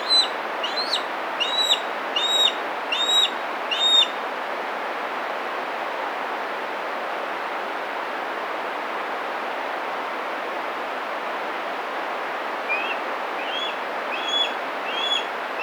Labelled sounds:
Harris's Hawk (Parabuteo unicinctus)